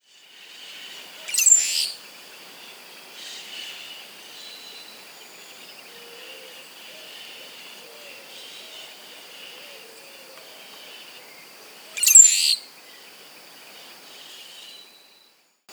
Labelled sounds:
Screaming Cowbird (Molothrus rufoaxillaris)
- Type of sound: song
- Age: adult
- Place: Parque Nacional de Ilha Grande, São Jorge do Patrocínio, Paraná., Brazil
- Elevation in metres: 380
- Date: 2021-11-01 06:30